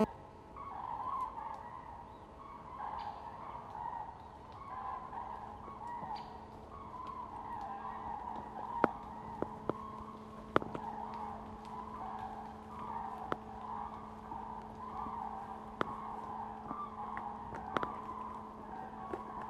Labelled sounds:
Common Crane (Grus grus)
- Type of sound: flight call
- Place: Lystv'yanyi, Mykolaivs'kyi district, L'vivs'ka oblast, Ukraine
- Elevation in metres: 280
- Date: 2019-09-29 11:00